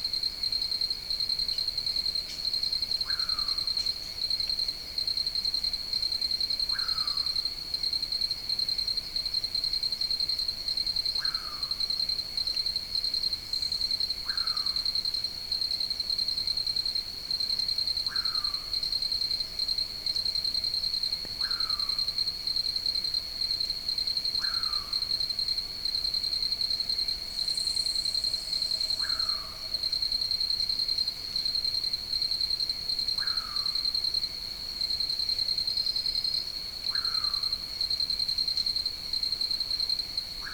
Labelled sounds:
Ocellated Poorwill (Nyctiphrynus ocellatus)
- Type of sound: song